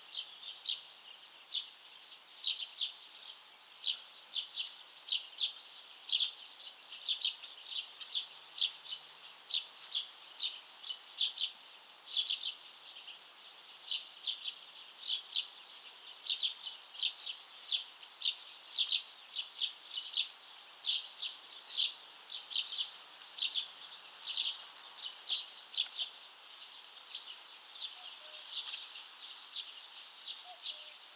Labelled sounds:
Eurasian Tree Sparrow (Passer montanus)